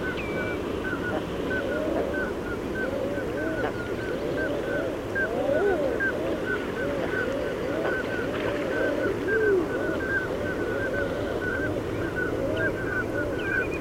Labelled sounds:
Common Scoter (Melanitta nigra)